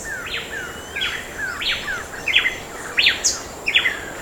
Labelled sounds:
Buff-breasted Wren (Cantorchilus leucotis)
- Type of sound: song
- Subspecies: leucotis
- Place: Tocaima, Cundinamarca, Colombia
- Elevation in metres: 400
- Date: 2018-08-19 07:45